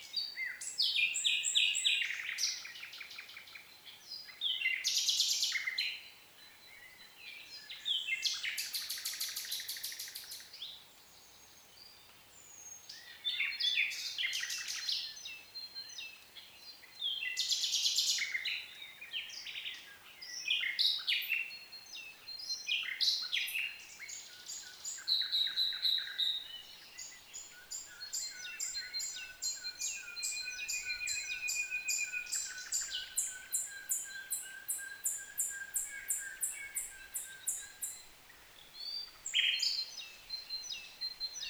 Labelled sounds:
Common Nightingale (Luscinia megarhynchos)
- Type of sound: song